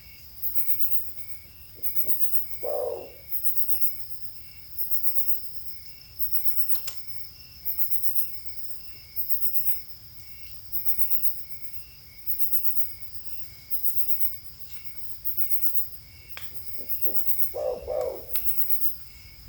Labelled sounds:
Rusty-barred Owl (Strix hylophila)
- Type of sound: song
- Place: RPPN Alto Montana, Itamonte, Minas Gerais, Brazil
- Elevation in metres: 1600
- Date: 2019-10-19 19:45